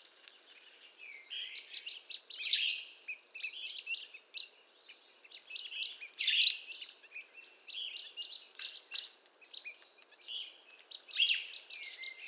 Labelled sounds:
Northern Tufted Flycatcher (Mitrephanes phaeocercus)
- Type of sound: call